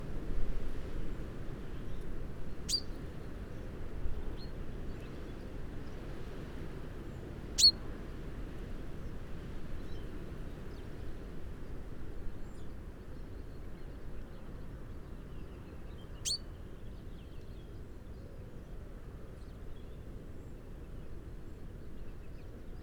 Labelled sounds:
Common Chaffinch (Fringilla coelebs)
- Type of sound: call
- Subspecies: coelebs
- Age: adult
- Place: Ryedale District (near Helperthorpe), North Yorkshire, England, United Kingdom
- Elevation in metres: 80
- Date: 2021-02-17 07:11